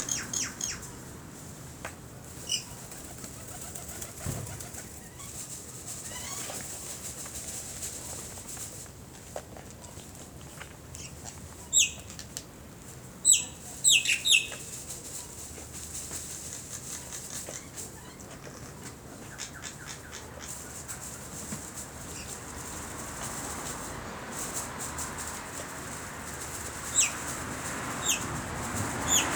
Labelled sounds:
Common Myna (Acridotheres tristis)
- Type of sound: song